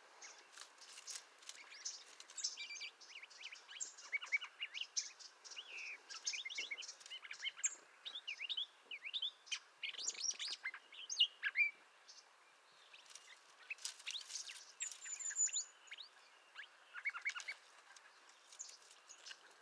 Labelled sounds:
Curve-billed Thrasher (Toxostoma curvirostre)
- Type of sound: song